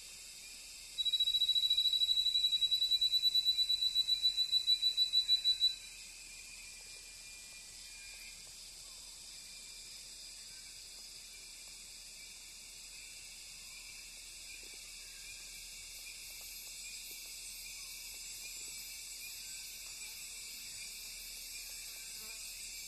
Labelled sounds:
Wing-banded Wren (Microcerculus bambla)
- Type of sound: song